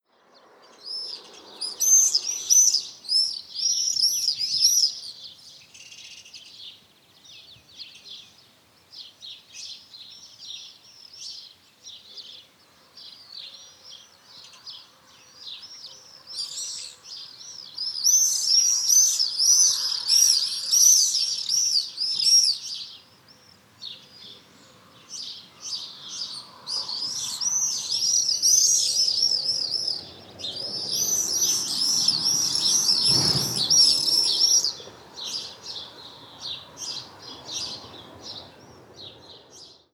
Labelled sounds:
Common Swift (Apus apus)
- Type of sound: flight call
- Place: Santa Maria (Laranjais), Tavira, Faro, Portugal
- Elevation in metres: 10
- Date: 2020-05-26 10:32